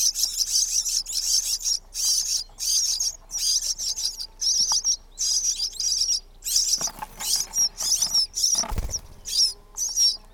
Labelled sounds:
Common Starling (Sturnus vulgaris)
- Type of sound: begging call
- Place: Viraksaare, Paide Parish, Järva County, Estonia
- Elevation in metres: 70
- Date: 2014-05-18 12:00